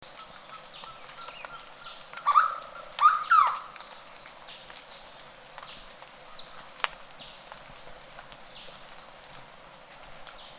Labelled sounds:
Hooded Berryeater (Carpornis cucullata)
- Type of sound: song
- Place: São Miguel Arcanjo, São Paulo, Brazil
- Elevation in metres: 800
- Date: 2016-10-08 07:00